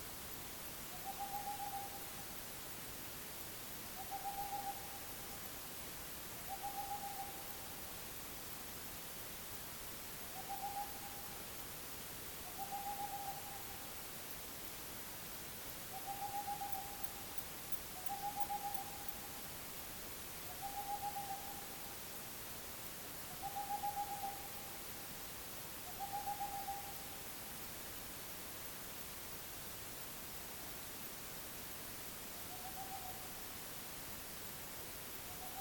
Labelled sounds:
Boreal Owl (Aegolius funereus)